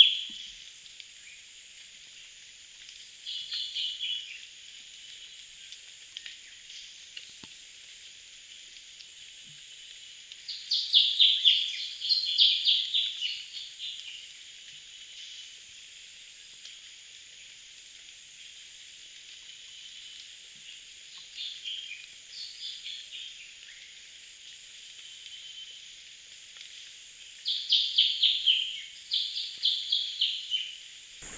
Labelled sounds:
Obscure Honeyeater (Caligavis obscura)
- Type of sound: call